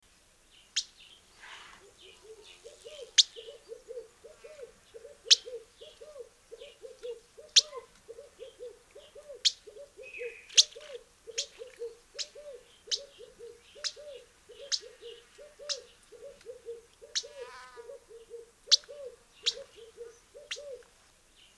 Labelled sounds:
Red-billed Firefinch (Lagonosticta senegala)
- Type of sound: call
- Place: Melka Ghebdu, Ethiopia
- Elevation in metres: 1300
- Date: 2014-12-21 16:00
- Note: calls from one of a small flock of this species moving low in dense growth along a dry streambed through rocky thornscrub